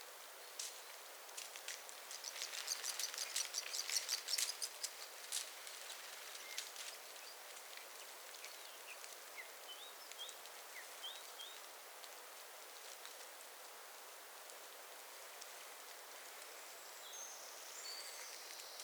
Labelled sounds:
Red Crossbill (Loxia curvirostra)
- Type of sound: call, song
- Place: Dunes of Texel National Park (near Den Burg), Texel, North Holland, Netherlands
- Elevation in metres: 10
- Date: 2013-11-28 13:00